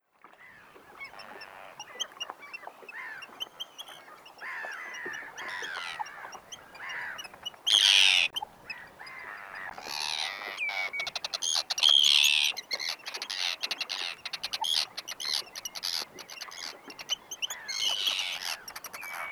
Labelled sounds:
Arctic Tern (Sterna paradisaea)
- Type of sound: alarm call, call
- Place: Rumpo, Vormsi Parish, Lääne maakond, Estonia
- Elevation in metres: 0
- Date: 2021-05-23 09:00
- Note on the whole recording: Kjaaarh, keer, kit, faint kit, dada-daa calls. Calls from a breeding colony (about 15 pairs). There was a more distant colony of Common Terns in the area as well, but these recorded birds were seen by binoculars and recorder was left in the edge of the colony while doing the survey on the islet. Same colony also on XC652191 and other recordings on the same area/time